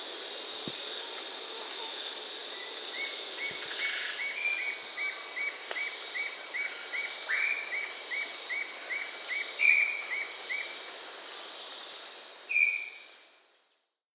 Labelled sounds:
Rusty-breasted Nunlet (Nonnula rubecula)
- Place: Reserva Natural Palmarí, Rio Javarí, AM, Brazil
- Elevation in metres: 80
- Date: 2020-10-24 07:30